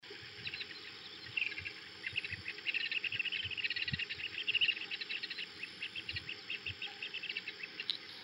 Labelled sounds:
Sharp-tailed Grass Tyrant (Culicivora caudacuta)
- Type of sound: call
- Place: Patrocínio, Minas Gerais State, Brazil
- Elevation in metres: 950
- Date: 2012-01-08 08:30